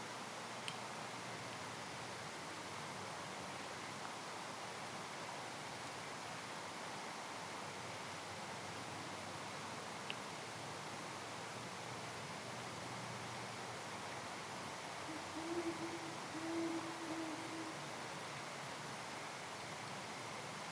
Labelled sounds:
Great Horned Owl (Bubo virginianus)
- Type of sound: call